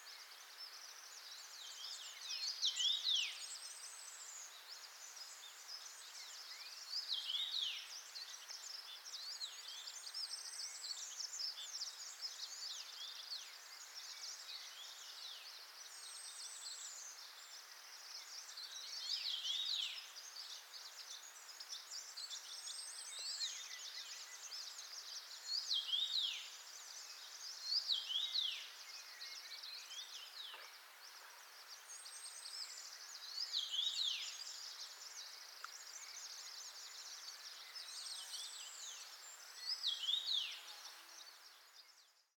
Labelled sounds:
Common Rosefinch (Carpodacus erythrinus)
- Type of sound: song